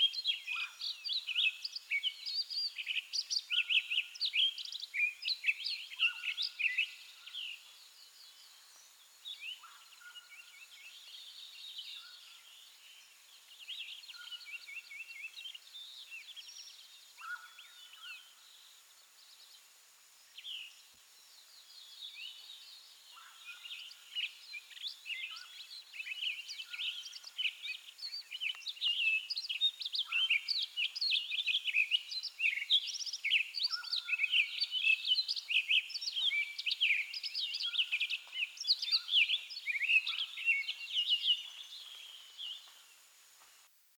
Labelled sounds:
Townsend's Solitaire (Myadestes townsendi)
- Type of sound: song